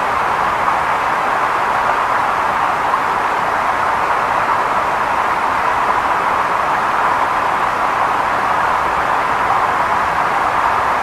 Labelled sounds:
Tawny Owl (Strix aluco)